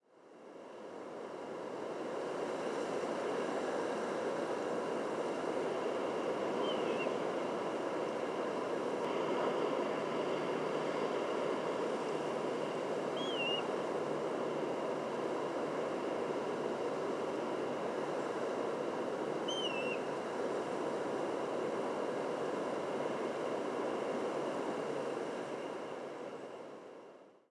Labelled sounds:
Grey Plover (Pluvialis squatarola)
- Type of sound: call, flight call
- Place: Landsort, Nynäshamn Municipality, Stockholms län, Sweden
- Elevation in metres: 10
- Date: 2023-09-16 10:30
- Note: Flight calls from migrant bird